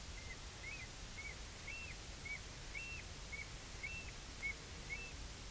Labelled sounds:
Eurasian Stone-curlew (Burhinus oedicnemus)
- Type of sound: nocturnal flight call
- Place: Arrondissement de Poitiers (near Liniers), Vienne, Nouvelle-Aquitaine, France
- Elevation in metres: 130
- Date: 2021-10-26 22:30